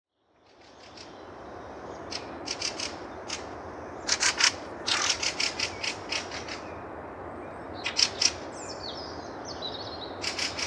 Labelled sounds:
Fieldfare (Turdus pilaris)
- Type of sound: call
- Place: Berg Municipality, Jamtland County, Sweden
- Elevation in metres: 750
- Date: 2022-06-01 03:30